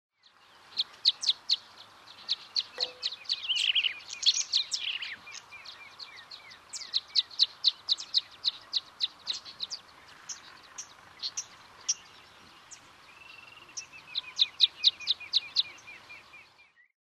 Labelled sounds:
Levaillant's Cisticola (Cisticola tinniens)
- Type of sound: call and song
- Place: Wakkerstroom area, Kwazulu-Natal, South Africa
- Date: 2014-11-06 11:00